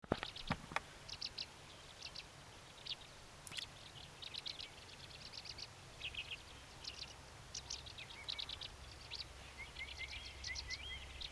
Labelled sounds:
Melodious Lark (Mirafra cheniana)
- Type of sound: song
- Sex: male
- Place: Alsemfontein, Reddersburg, Free State, South Africa
- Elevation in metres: 1500
- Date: 2018-03-23 09:00